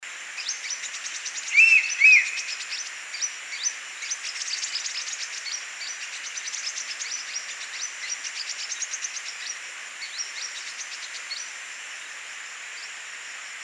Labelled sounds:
Crested Serpent Eagle (Spilornis cheela)
- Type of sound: call
- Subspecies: sipora
- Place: North Siberut, Kepulauan Mentawai, West Sumatra, Indonesia
- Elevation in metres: 50
- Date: 2019-08-26 08:34
- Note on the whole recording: "Mentawai Serpent Eagle"